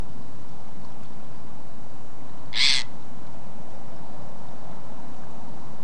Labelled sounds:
Grey Heron (Ardea cinerea)
- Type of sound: nocturnal flight call
- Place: Ballyvoge, Cork, County Cork, Ireland
- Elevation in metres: 50
- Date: 2021-10-02 03:00